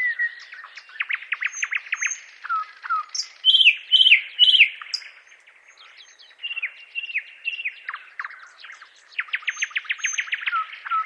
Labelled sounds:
Thrush Nightingale (Luscinia luscinia)
- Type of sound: song